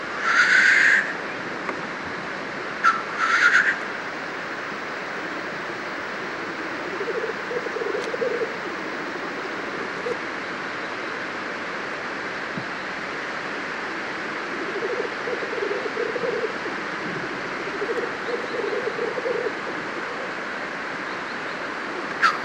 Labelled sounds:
Black Grouse (Lyrurus tetrix)
- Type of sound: display
- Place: Straumsbukta, Norway
- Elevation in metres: 20
- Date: 2012-05-24 06:00